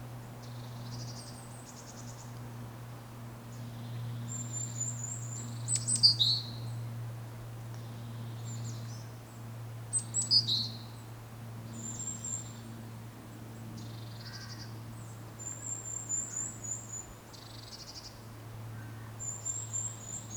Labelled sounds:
Great Tit (Parus major)
- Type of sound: call